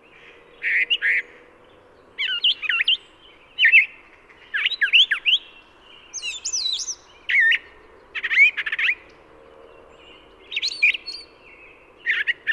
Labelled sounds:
Brown Thrasher (Toxostoma rufum)
- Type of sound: song